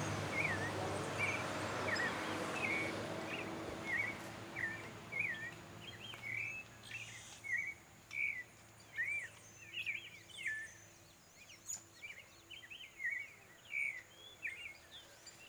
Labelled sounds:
Maranon Thrush (Turdus maranonicus)
- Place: Utco District (near Oxamarca), Celendín Province, Cajamarca, Peru
- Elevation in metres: 1600
- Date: 2021-12-18 14:00